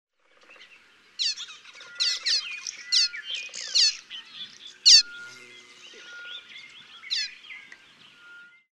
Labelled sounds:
Lesser Striped Swallow (Cecropis abyssinica)
- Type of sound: call
- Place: Road south of Mbala, Northern Province, Zambia
- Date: 2016-09-16 07:00